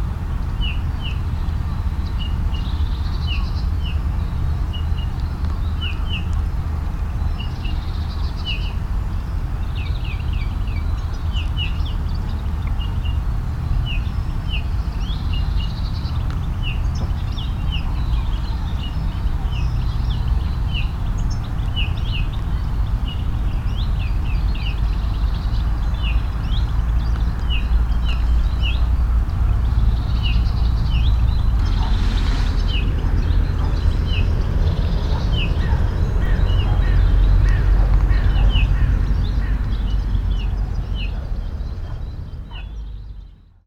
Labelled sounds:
Eurasian Bullfinch (Pyrrhula pyrrhula)